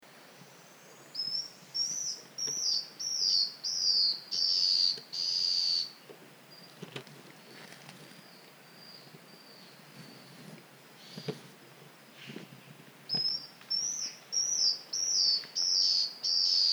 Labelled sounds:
Scaled Antbird (Drymophila squamata)
- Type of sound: song
- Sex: male
- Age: adult
- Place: Reserva Ecológica dos Petroleiros, Tinguá, Nova Iguaçu, RJ, Brazil
- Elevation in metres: 160
- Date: 2016-06-09 11:00